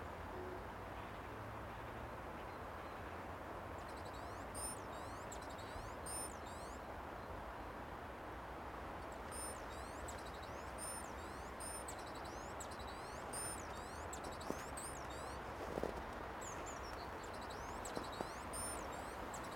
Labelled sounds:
Great Tit (Parus major)